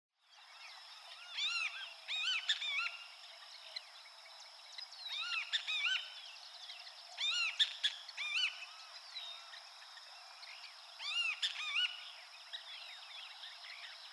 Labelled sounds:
Great Kiskadee (Pitangus sulphuratus)
- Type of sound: dawn song
- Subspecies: texanus
- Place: Salineno, Starr Co., TX, United States
- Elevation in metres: 60
- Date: 2012-04-11 06:16